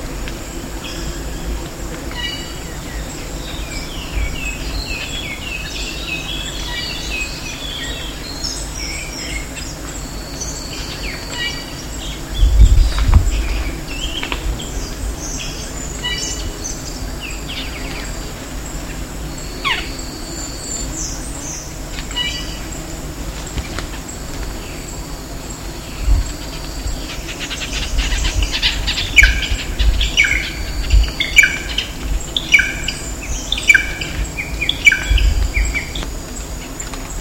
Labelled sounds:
Metallic Starling (Aplonis metallica)
- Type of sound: call
- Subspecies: metallica
- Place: Kei Kecil, [Taman Angrek, near Desidula], Indonesia
- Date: 1998-03-28
- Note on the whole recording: Previously published on AVoCet as AV4830. Certainty: 100%. ID determined by: seen. GPS: estimate from Google Earth. Habitat: at the edge of a swampy area. nasal chattering calls